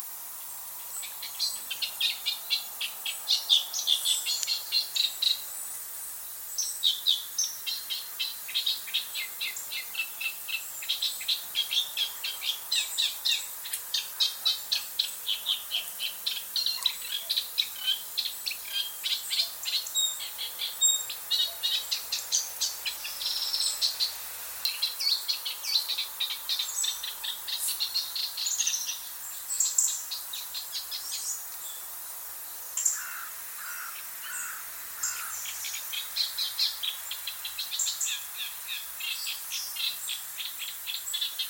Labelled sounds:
Eurasian Reed Warbler (Acrocephalus scirpaceus)
- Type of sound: song
- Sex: male
- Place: Caniçal de Lanhelas, Caminha, Viana do Castelo, Portugal
- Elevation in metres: 10
- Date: 2022-06-17 10:38